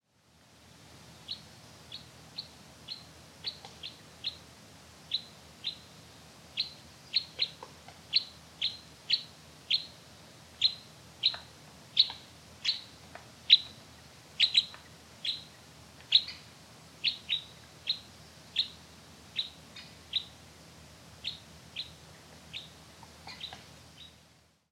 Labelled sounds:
Red Crossbill (Loxia curvirostra)
- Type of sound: flight call
- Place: Vindeln, Vindeln Municipality, Västerbottens län, Sweden
- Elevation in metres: 170
- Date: 2024-02-19 07:00
- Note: SNR 46dB (ISO/ITU). Call type N4/C